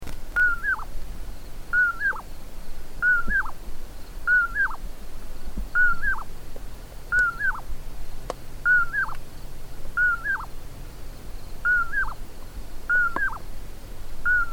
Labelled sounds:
Common Poorwill (Phalaenoptilus nuttallii)
- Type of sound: song
- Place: Land's End Rd, Grand Mesa National Forest, Mesa County, Colorado, United States
- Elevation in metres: 2300
- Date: 2013-06-22 21:40
- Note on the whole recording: Recorded from inside my truck, while I was still in my sleeping bag. Bird woke me up